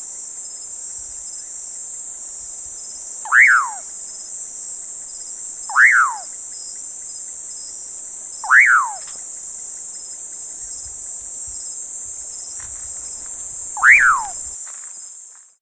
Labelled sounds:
Pauraque (Nyctidromus albicollis)